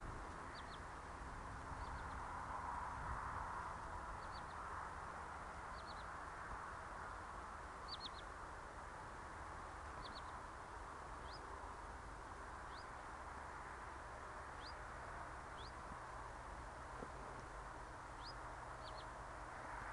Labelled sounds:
Wood Sandpiper (Tringa glareola)
- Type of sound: flight call
- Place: Hochfläche östlich Hochdorf an der Enz bei Ludwigsburg, Baden-Württemberg, Germany
- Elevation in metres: 340
- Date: 2021-09-01 10:45
- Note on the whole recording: Calls during migration